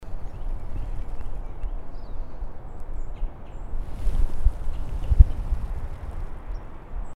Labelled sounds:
Pine Siskin (Spinus pinus)
- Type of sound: flight call
- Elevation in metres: 100
- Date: 2012-10-18 07:46
- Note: Single 'klee-yow' flight call at about 1.9 sec